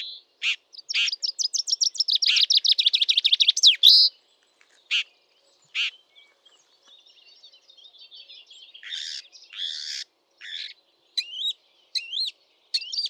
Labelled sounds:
Red-backed Shrike (Lanius collurio)
- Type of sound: song